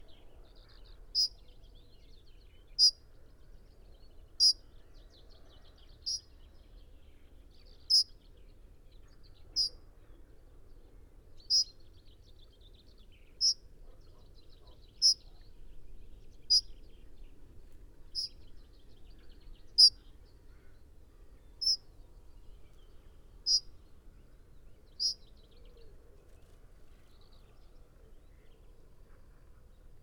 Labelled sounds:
Dunnock (Prunella modularis)
- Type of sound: call
- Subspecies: modularis
- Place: Ryedale District, (near Helperthorpe), North Yorkshire, England, United Kingdom
- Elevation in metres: 80
- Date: 2019-02-19 06:06